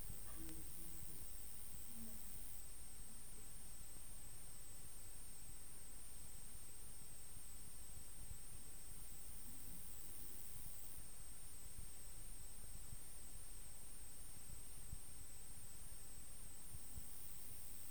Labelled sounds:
Whitish Meadow Katydid (Conocephalus albescens)
- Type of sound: calling song